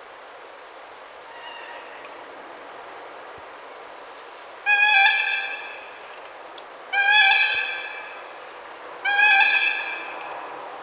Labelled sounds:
Eurasian Coot (Fulica atra)
- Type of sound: call